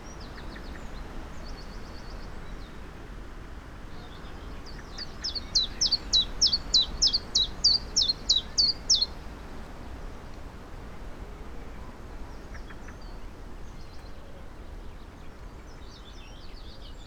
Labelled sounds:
Common Chiffchaff (Phylloscopus collybita)